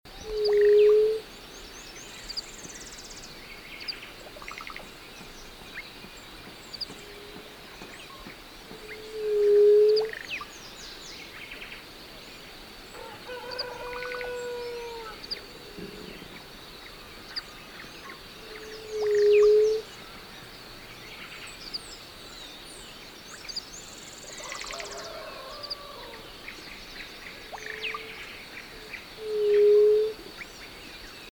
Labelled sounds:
Grey-fronted Dove (Leptotila rufaxilla)
- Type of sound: song
- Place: Serranía Bellavista, La Paz, Bolivia
- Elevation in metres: 1300
- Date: 2019-10-04 06:39